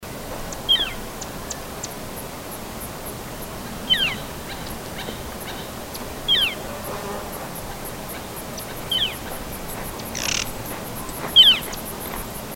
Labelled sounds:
Gilded Flicker (Colaptes chrysoides)
- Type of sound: call
- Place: Phoenix, Maricopa County, Arizona, United States
- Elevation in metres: 420
- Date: 2014-06-20 19:29